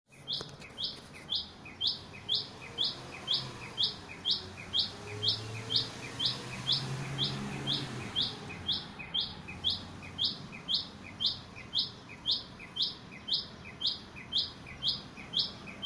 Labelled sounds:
Common Tailorbird (Orthotomus sutorius)
- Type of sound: call, song
- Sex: male
- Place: Petaling (near Petaling Jaya), Selangor, Malaysia
- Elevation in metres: 40
- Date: 2017-09-09 14:13
- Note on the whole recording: Tailorbird was doing this on the garden clothesline. Earlier it was chasing a female around while making that sound